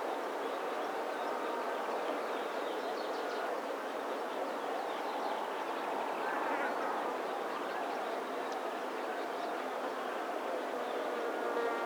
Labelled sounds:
Burmese Collared Dove (Streptopelia xanthocycla)
- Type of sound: song